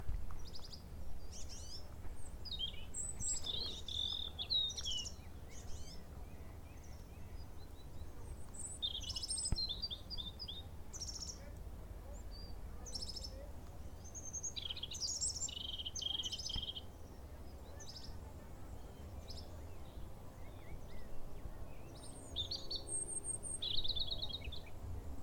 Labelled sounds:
European Robin (Erithacus rubecula)
- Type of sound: song
- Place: Alt Penedès (near La Cogullada), Barcelona, Catalunya, Spain
- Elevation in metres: 320
- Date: 2021-03-28 12:30